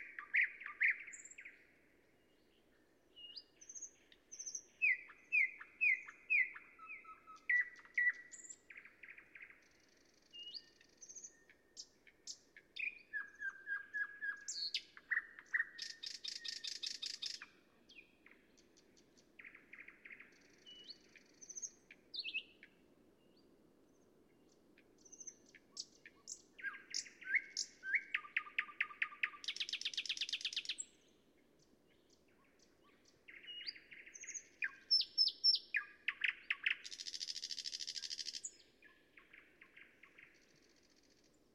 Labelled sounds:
Thrush Nightingale (Luscinia luscinia)
- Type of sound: Song